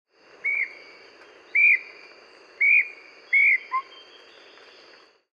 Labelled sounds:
White-fronted Manakin (Lepidothrix serena)
- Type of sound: song
- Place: Brownsberg, Brokopondo, Suriname
- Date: 2014-03-18 07:00